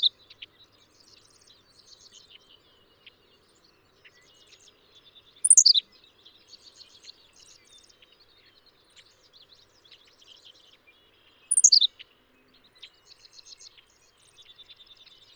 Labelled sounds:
Henslow's Sparrow (Centronyx henslowii)
- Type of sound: song